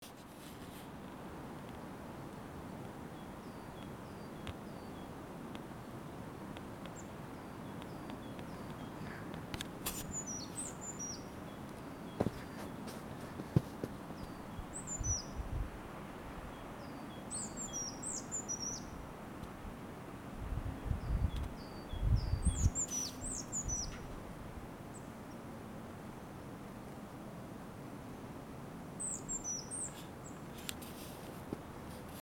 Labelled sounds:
Great Tit (Parus major)
- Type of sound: song
- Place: Dubna, Gorod Dubna, Moscow Oblast, Russian Federation
- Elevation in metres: 120
- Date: 2023-02-26 12:48
- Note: A somewhat unusual song of a great tit, sounds a bit squeaky, especially towards the end of recording